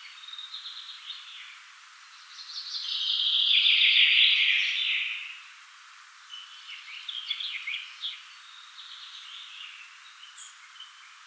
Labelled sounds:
Common Chaffinch (Fringilla coelebs)
- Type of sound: song